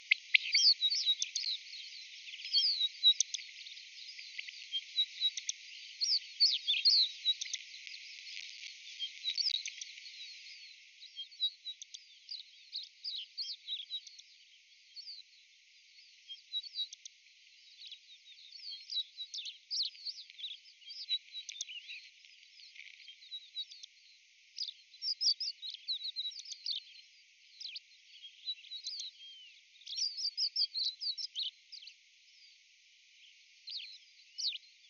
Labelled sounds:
Cloud Cisticola (Cisticola textrix)
- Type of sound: song
- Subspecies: textrix
- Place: Tienie Versfeld Flower Reserve, West Coast DC, Western Cape, South Africa
- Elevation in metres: 150
- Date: 2011-10-08 16:00
- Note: Bird seen calling in flight; no playback used. Other birds (unidentified) also audible in recording. Habitat: Tienie Versfeld Nature Reserve renosterveld. Recording filtered to remove wind noise